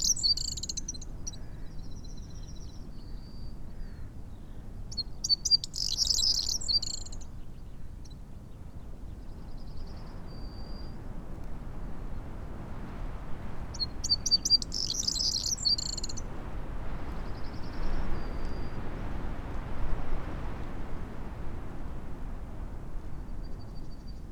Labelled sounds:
Corn Bunting (Emberiza calandra)